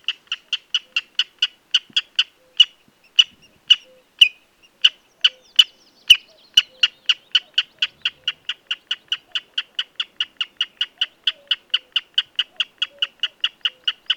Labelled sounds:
Spotted Redshank (Tringa erythropus)
- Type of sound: alarm call